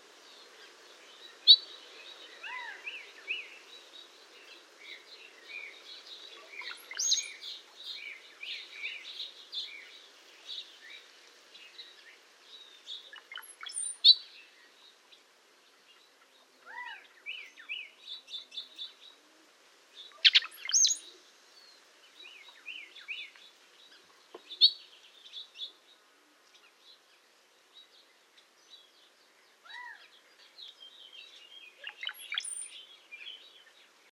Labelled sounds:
Brown-headed Cowbird (Molothrus ater)
- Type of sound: song